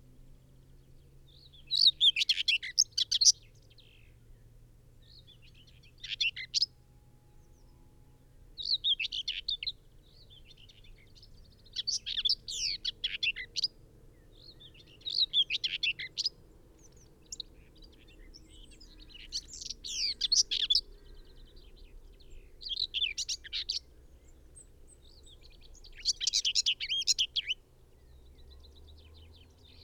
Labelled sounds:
Common Whitethroat (Curruca communis)
- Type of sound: song